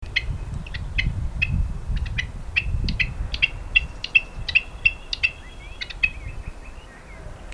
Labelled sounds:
Rock Partridge (Alectoris graeca)
- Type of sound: Song
- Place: Paklenica, Croatia
- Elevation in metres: 100
- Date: 2011-04-14